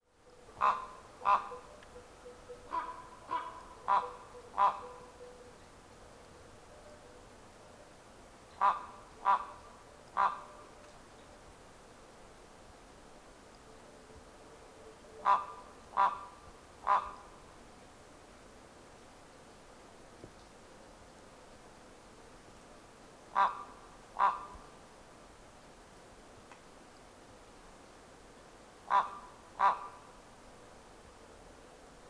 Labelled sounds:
Northern Raven (Corvus corax)
- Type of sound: call
- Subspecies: hispanus
- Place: Sendero Schmid, Segovia, Castilla y León, Spain
- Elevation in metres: 1800
- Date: 2017-07-14 21:35
- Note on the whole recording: I think it's the bird in background of XC399763 and XC399764